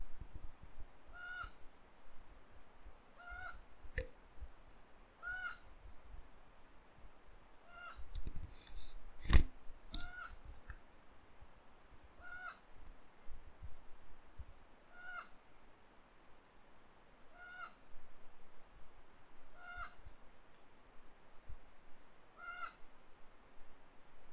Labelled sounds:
Hodgson's Frogmouth (Batrachostomus hodgsoni)
- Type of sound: call
- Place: Cizhuhe, Zizhi Section of Gaoligongshan National Nature Reserve, Tengchong City, Yunnan Province, China
- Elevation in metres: 2330
- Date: 2016-05-11 23:30